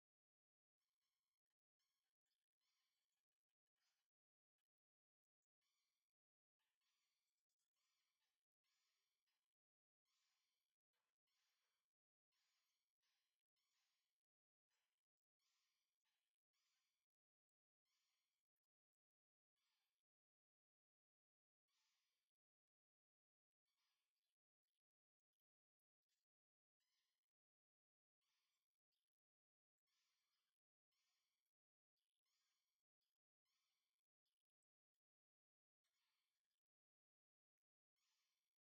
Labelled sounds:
Black-winged Stilt (Himantopus himantopus)
- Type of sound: call
- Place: Lo Goleró, Delta de l'Ebre, Spain
- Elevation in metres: 0
- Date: 2023-04-27 19:30